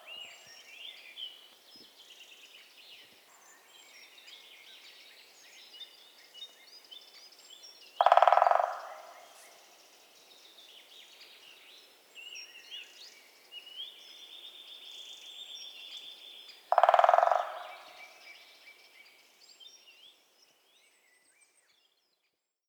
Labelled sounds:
Great Spotted Woodpecker (Dendrocopos major)
- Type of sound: drumming